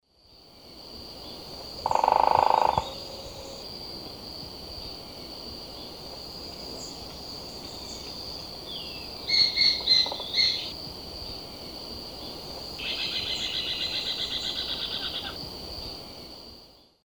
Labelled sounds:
Smoky-brown Woodpecker (Leuconotopicus fumigatus)
- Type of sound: call
- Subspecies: fumigatus
- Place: Napo: 3 km NW Guagua Sumaco, Ecuador
- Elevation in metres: 1260